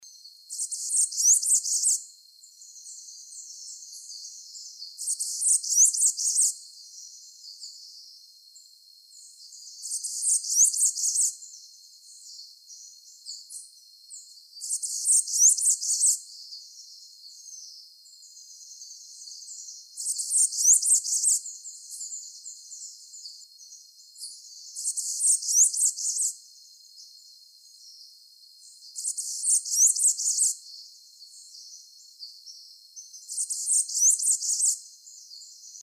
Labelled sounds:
Bananaquit (Coereba flaveola)
- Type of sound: song
- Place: Inhotim, Brumadinho, Minas Gerais State, Brazil
- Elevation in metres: 785
- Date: 2009-12-19 05:21